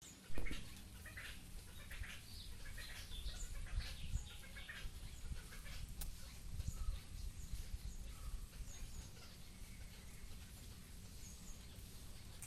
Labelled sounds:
Red Spurfowl (Galloperdix spadicea)
- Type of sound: aberrant
- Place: Mangalore, India
- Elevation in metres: 22
- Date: 2021-02-22 07:30